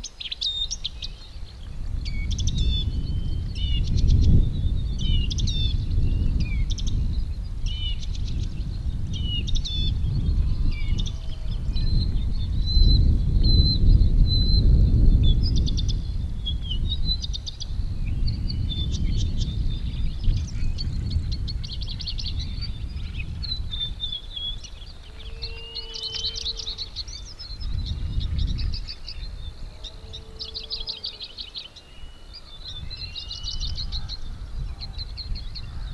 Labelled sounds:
Melodious Lark (Mirafra cheniana)